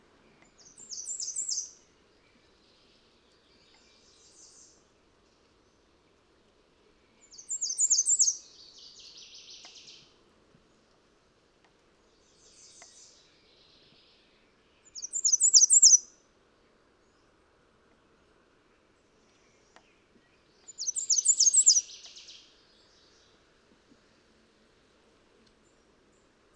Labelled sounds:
American Redstart (Setophaga ruticilla)
- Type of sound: song
- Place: John Prince Research Forest, Canada
- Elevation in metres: 750
- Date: 2022-06-15 06:30